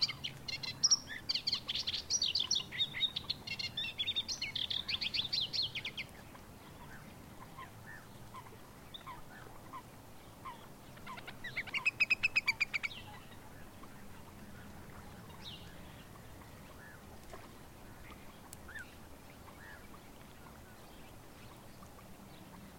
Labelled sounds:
Moustached Warbler (Acrocephalus melanopogon)
- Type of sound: song